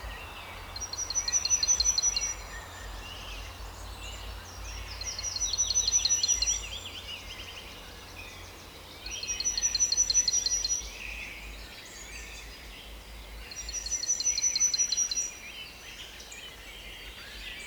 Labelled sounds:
Yellowhammer (Emberiza citrinella)
- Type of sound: song